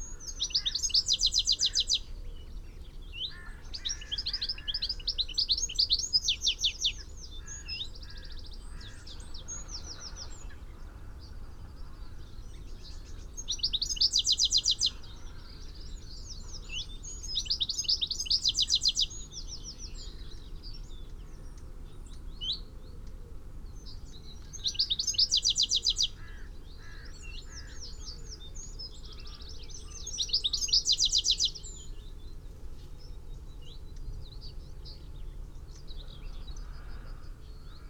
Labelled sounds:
European Goldfinch (Carduelis carduelis)